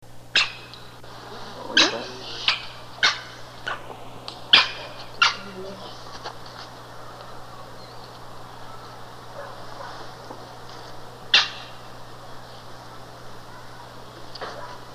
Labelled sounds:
Jamaican Woodpecker (Melanerpes radiolatus)
- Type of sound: alarm call
- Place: Anchovy, Jamaica
- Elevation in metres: 30
- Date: 1996-04-06 07:00